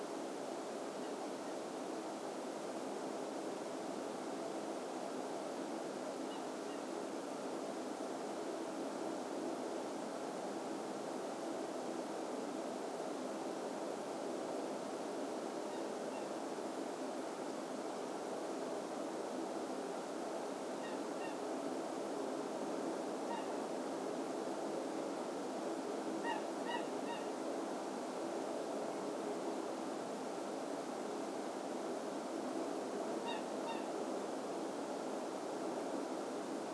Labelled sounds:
Eurasian Coot (Fulica atra)
- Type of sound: call, flight call, nocturnal flight call
- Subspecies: atra
- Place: Knott End-on-Sea, Fylde, Lancashire, England, United Kingdom
- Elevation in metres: 0
- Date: 2019-06-06 00:12